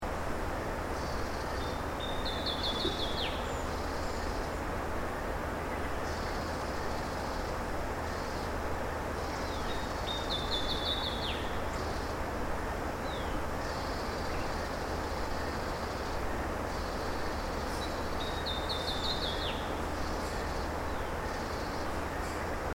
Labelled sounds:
Black-and-white Shrike-flycatcher (Bias musicus)
- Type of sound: alarm call, song
- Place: Lobeke National Park, Headquarters, Mambele, Cameroon
- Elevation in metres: 550
- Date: 2019-03-15 06:30
- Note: Final cut of the male on XC492845